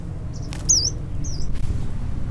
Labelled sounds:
Yellow-browed Warbler (Phylloscopus inornatus)
- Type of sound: call
- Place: Payerne (Etangs du Vernez de Chaux), Switzerland
- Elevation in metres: 460
- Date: 2013-09-30 13:30